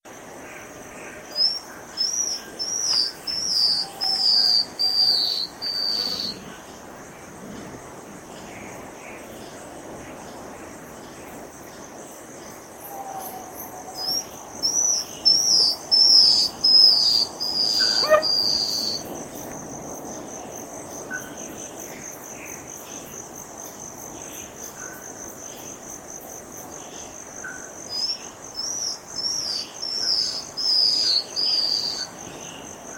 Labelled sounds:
Scaled Antbird (Drymophila squamata)
- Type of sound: song
- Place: Reserva Natural Salto Morato, Guaraqueçaba, Paraná, Brazil
- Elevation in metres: 30
- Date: 2014-01-10 16:30